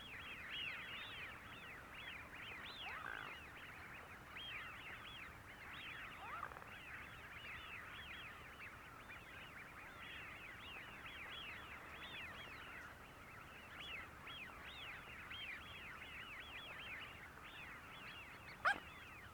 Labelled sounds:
Eurasian Wigeon (Mareca penelope)
- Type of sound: call